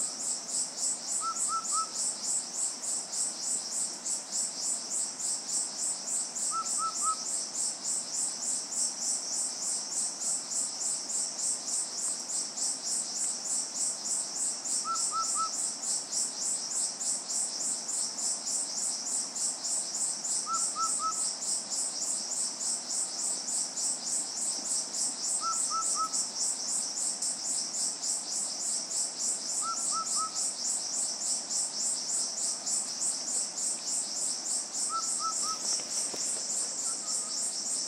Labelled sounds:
Streak-breasted Scimitar Babbler (Pomatorhinus ruficollis)
- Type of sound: call